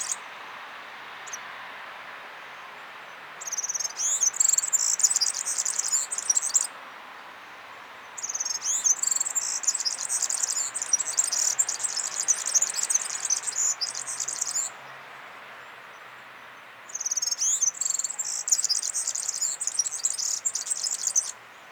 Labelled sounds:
European Serin (Serinus serinus)
- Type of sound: song